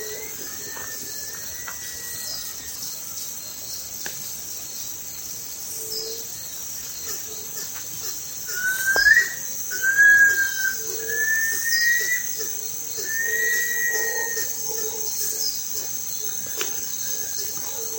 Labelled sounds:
Barred Puffbird (Nystalus radiatus)
- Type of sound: song